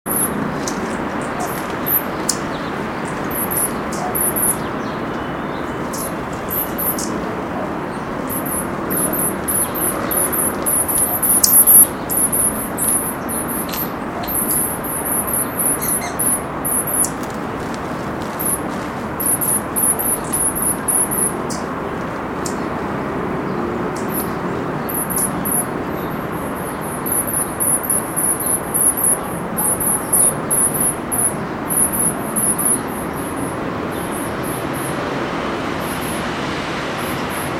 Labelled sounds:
Black Jacobin (Florisuga fusca)
- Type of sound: call, song
- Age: adult
- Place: Foz do Iguaçu, Foz do Iguaçu, Paraná, Brazil
- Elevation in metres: 200
- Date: 2021-06-01 07:59